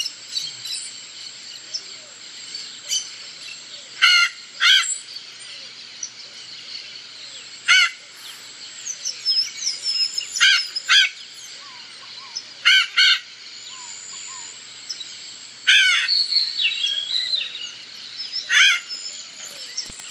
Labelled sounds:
Red-shouldered Macaw (Diopsittaca nobilis)
- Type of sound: song